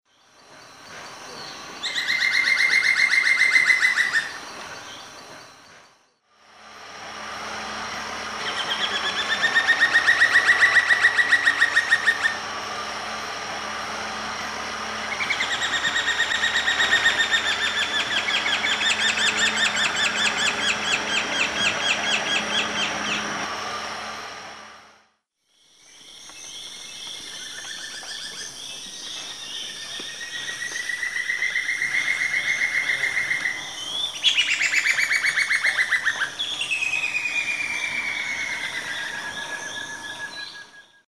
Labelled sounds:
Black-banded Woodcreeper (Dendrocolaptes picumnus)
- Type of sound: song
- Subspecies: validus
- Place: Sucumbíos: 'La Selva Jungle Lodge', n bank Río Napo, Ecuador
- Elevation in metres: 220
- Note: Moore et al. 2013: Bird Sounds of Ecuador DVD. Pair. First song natural, rest after playback